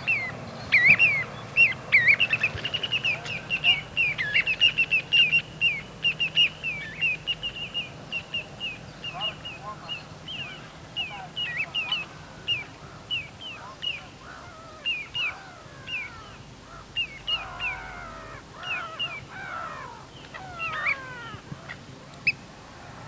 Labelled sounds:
Little Ringed Plover (Charadrius dubius)
- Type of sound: call